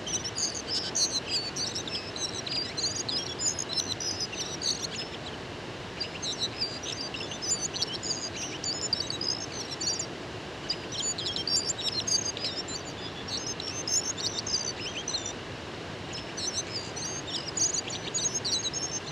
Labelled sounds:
Plumbeous Water Redstart (Phoenicurus fuliginosus)
- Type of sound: song